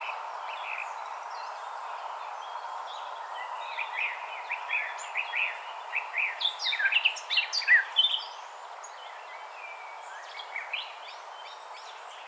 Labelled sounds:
Eurasian Blackcap (Sylvia atricapilla)
- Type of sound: song
- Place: Augsburg, Stadtwald, near Lech km: 49, 6, Germany
- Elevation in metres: 500
- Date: 2014-06-19 06:30